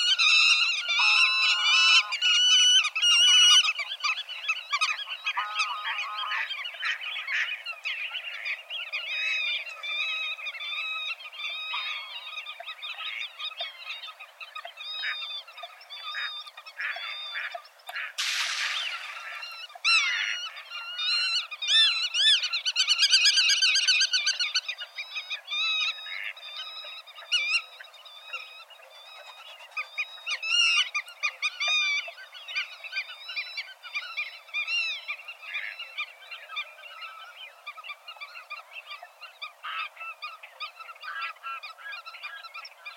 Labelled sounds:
Black-tailed Godwit (Limosa limosa)